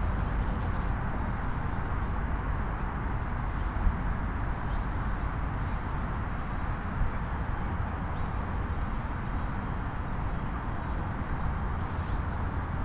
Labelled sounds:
Anaxipha exigua
- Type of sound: calling song